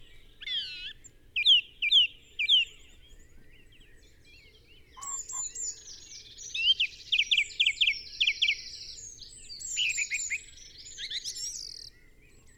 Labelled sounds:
Song Thrush (Turdus philomelos)
- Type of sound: song
- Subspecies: clarkei
- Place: Ryedale District, (near West Lutton), North Yorkshire, England, United Kingdom
- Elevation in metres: 100
- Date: 2019-04-23 05:18